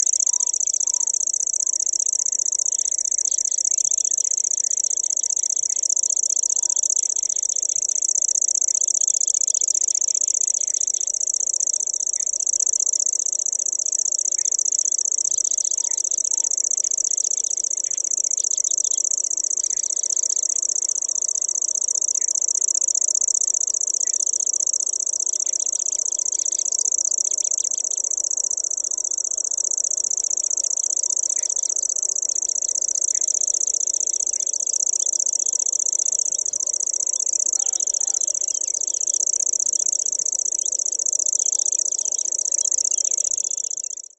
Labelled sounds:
Lanceolated Warbler (Locustella lanceolata)
- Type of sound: song